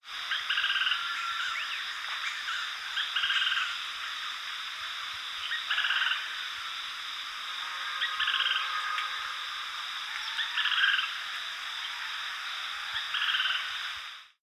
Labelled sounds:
Dark-breasted Spinetail (Synallaxis albigularis)
- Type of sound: song
- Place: Abra Patricia road, San Martín, Peru
- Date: 2007-12-30 17:00
- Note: ID certainty 100%. (Archiv. tape 523 side A track 236 seq. A)